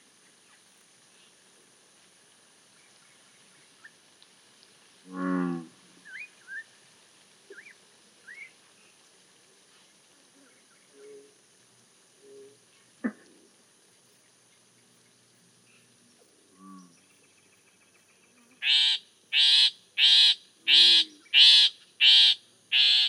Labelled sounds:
Loggerhead Shrike (Lanius ludovicianus)
- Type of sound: call